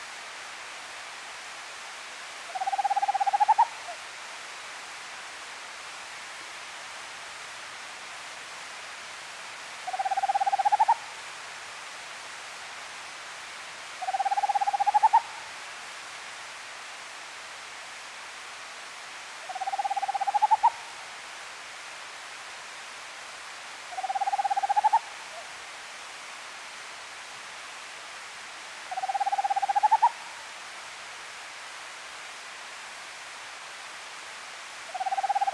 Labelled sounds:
Tropical Screech Owl (Megascops choliba)
- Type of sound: song